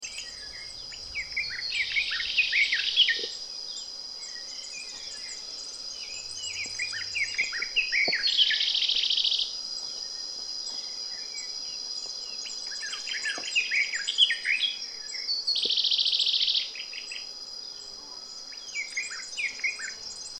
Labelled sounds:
Bush Blackcap (Sylvia nigricapillus)
- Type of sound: song
- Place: Dannhauser Municipality, Amajuba, KwaZulu-Natal, South Africa
- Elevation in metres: 1900
- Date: 2018-12-21 14:16
- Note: Also sunbird in backgroud. double banded? and others